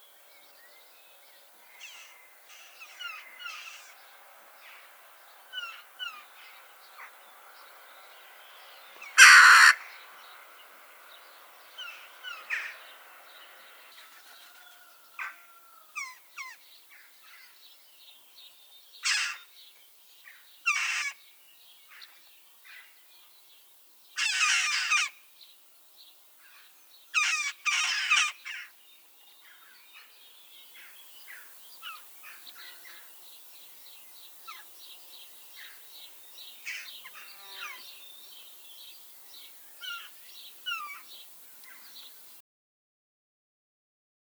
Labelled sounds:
Western Jackdaw (Coloeus monedula)